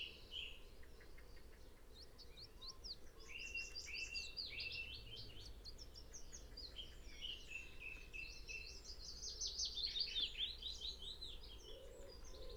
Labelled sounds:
Song Thrush (Turdus philomelos)
- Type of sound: song
- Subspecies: clarkei
- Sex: male
- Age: adult
- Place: Ryedale District, (near West Lutton), North Yorkshire, England, United Kingdom
- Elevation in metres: 100
- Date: 2022-04-15 06:08